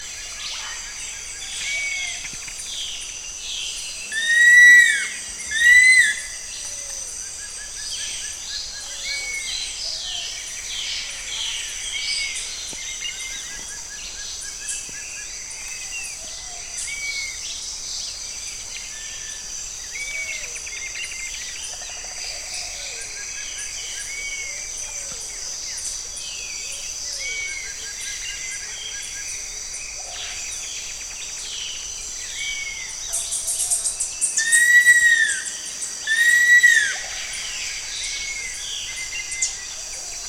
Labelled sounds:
Long-billed Woodcreeper (Nasica longirostris)
- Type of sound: song
- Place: La Selva lodge, Napo, Ecuador
- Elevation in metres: 200
- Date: 1992-12-23 08:00
- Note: ID certainty 100%. (Archiv. tape 22 side B track 33 seq. A)